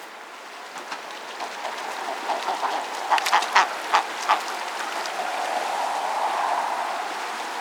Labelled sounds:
Common Eider (Somateria mollissima)
- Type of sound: alarm call, call
- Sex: female
- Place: Blönduós, Northwestern Region, Iceland
- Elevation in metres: 0
- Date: 2018-07-24 07:30